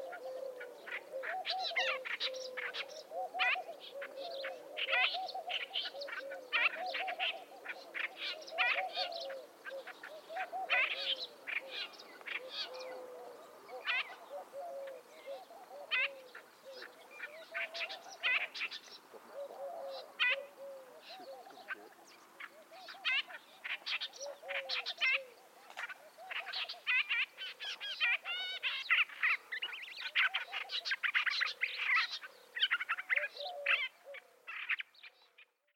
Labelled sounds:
Basra Reed Warbler (Acrocephalus griseldis)
- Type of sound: song